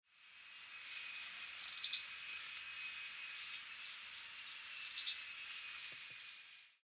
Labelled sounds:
African Blue Tit (Cyanistes teneriffae)
- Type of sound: call
- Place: Comarca Sur (near San Bartolomé de Tirajana), Las Palmas, Canarias, Spain
- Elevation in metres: 900
- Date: 2018-10-31 13:30
- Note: bij een picknickplaats, diverse exemplaren